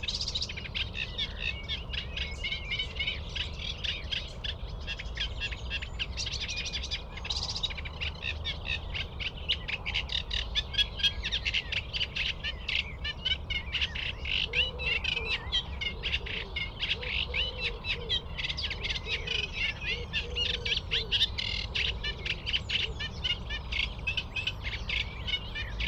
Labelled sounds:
Eurasian Reed Warbler (Acrocephalus scirpaceus)
- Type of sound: song